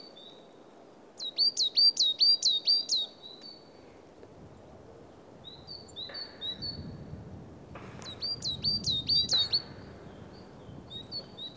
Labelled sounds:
Coal Tit (Periparus ater)
- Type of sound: song